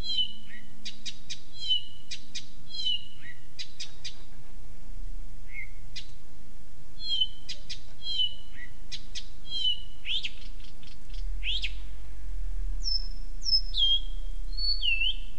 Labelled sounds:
Blyth's Reed Warbler (Acrocephalus dumetorum)
- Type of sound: song